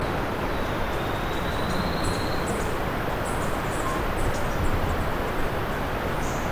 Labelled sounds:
Foothill Elaenia (Myiopagis olallai)
- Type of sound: song
- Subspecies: olallai
- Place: Parque Nacional Podocarpus, Bombuscaro, Zamora Chinchipe, Ecuador
- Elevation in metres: 1000
- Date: 2020-01-28 09:29
- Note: Song, high pitched trill